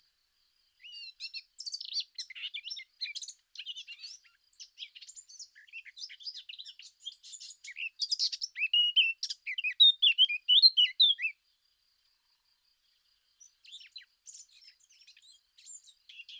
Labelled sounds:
Eurasian Blackcap (Sylvia atricapilla)
- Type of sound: song
- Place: Bonrepos, Hautes-Pyrénées, Occitanie, France
- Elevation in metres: 500
- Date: 2017-04-13 14:17